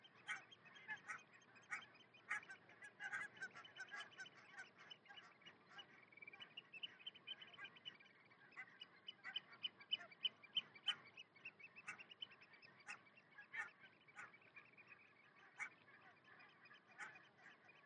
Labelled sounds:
Barnacle Goose (Branta leucopsis)
- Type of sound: call
- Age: adult
- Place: Steinburg (near Glückstadt), Schleswig-Holstein, Germany
- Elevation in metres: 0
- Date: 2022-03-24 18:45